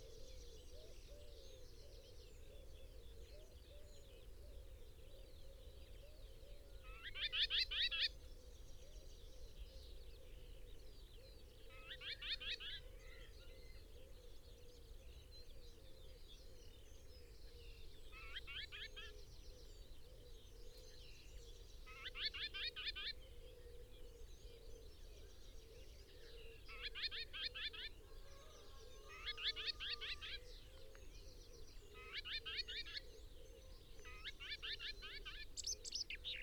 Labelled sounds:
Common Whitethroat (Curruca communis)